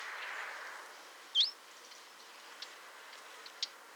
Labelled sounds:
Common Chiffchaff (Phylloscopus collybita)
- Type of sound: call, slightly odd call
- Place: Aerodrome of Toussus-le-Noble (near Toussus-le-Noble), Yvelines, Île-de-France, France
- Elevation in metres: 150
- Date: 2019-09-11 08:30